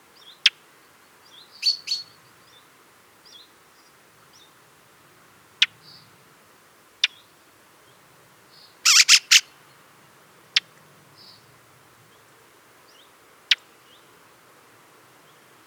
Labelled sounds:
Ring Ouzel (Turdus torquatus)
- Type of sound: call